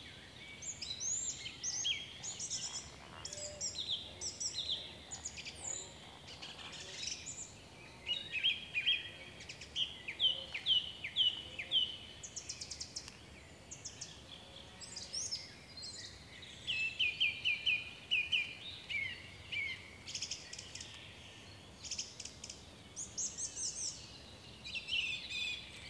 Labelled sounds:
Song Thrush (Turdus philomelos)
- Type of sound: song